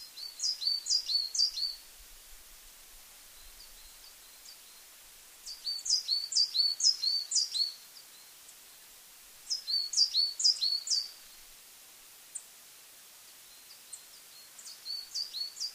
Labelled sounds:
Coal Tit (Periparus ater)